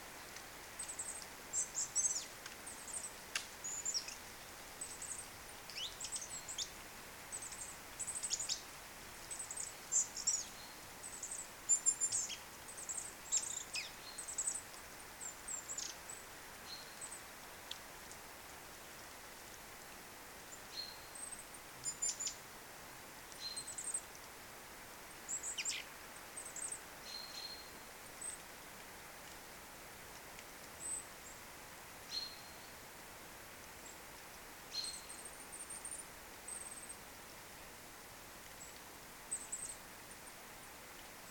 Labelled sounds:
Goldcrest (Regulus regulus)